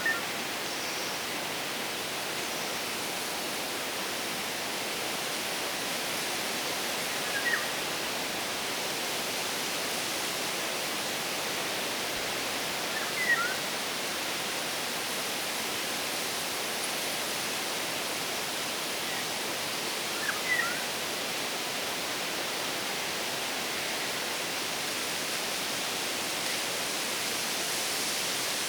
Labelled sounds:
Eurasian Golden Oriole (Oriolus oriolus)
- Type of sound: song